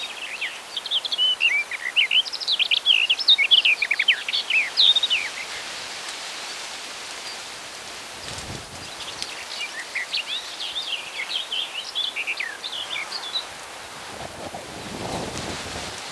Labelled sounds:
Garden Warbler (Sylvia borin)